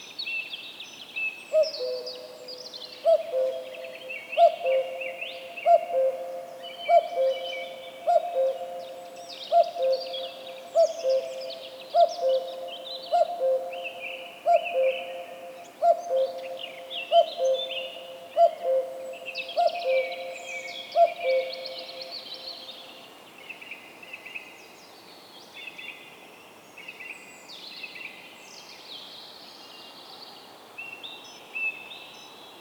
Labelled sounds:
Common Cuckoo (Cuculus canorus)
- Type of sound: song